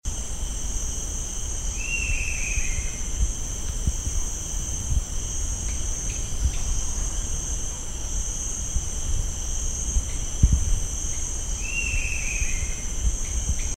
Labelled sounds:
Curve-billed Scythebill (Campylorhamphus procurvoides)
- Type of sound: call
- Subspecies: procurvoides
- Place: Manaus, Amazonas, Brazil
- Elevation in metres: 100
- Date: 2010-06-15 09:00